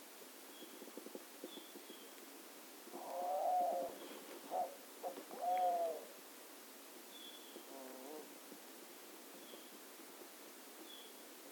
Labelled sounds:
Spot-winged Pigeon (Patagioenas maculosa)
- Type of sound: song
- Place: Los Gigantes, Cruz del Eje, Córdoba, Argentina
- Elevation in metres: 1700
- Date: 2023-07-26 11:00